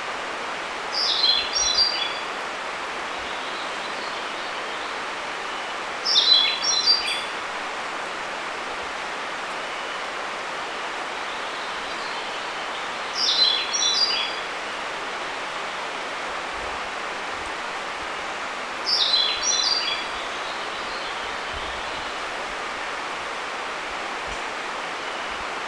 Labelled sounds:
Black-headed Nightingale-Thrush (Catharus mexicanus)
- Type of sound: song